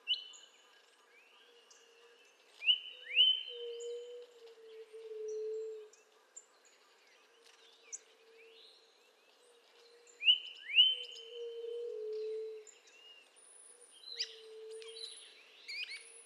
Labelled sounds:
Cinnamon-bellied Saltator (Saltator grandis)
- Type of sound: song